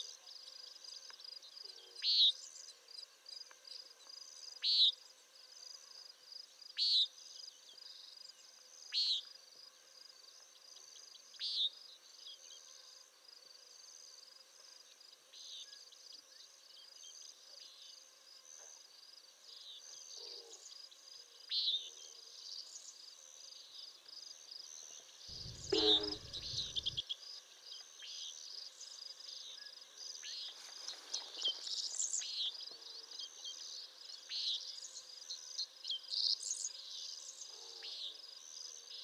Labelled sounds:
Common Nighthawk (Chordeiles minor)